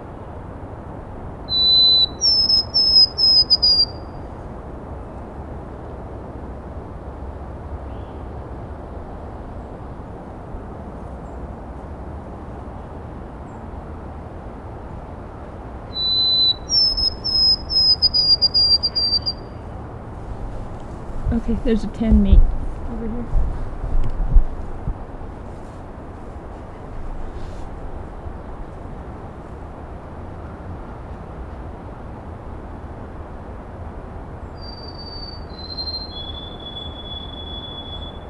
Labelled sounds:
White-throated Sparrow (Zonotrichia albicollis)
- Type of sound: song